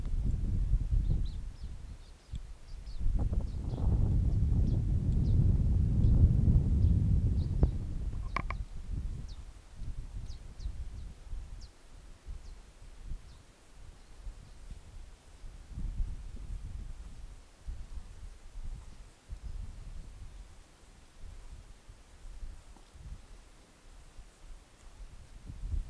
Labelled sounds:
Sinai Rosefinch (Carpodacus synoicus)
- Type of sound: call
- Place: AlMu'tadil, AlUla, Al Madinah Province, Saudi Arabia
- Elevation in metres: 850
- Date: 2020-12-30 08:00
- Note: A flock of 8 were calling as they foraged in and beneath flowering shrubs along the base of a sandstone cliff in the canyon